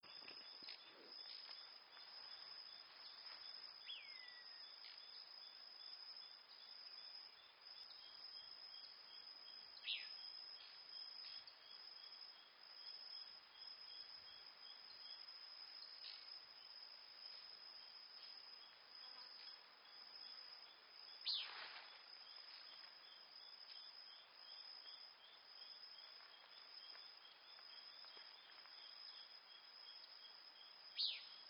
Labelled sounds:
Mountain Elaenia (Elaenia frantzii)
- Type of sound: call
- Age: adult
- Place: Pueblo Rico, Risaralda, Colombia
- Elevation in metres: 2000
- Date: 2020-10-02 14:30